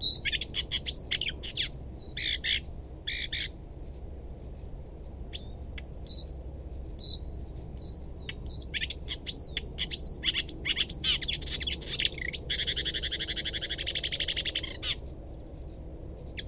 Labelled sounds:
Marsh Warbler (Acrocephalus palustris)
- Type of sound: song